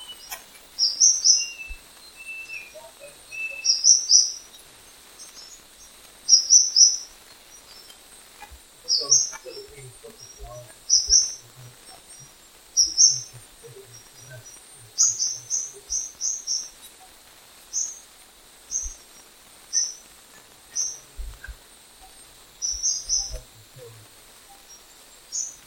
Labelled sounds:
Bicolored Flowerpecker (Dicaeum bicolor)
- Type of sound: call